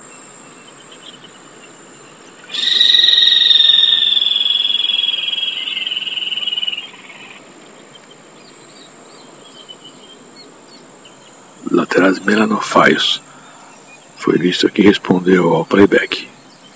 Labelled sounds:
Rufous-sided Crake (Laterallus melanophaius)
- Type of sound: song
- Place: Laguna del Diario, Maldonado, Uruguay
- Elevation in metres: 10
- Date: 2012-03-02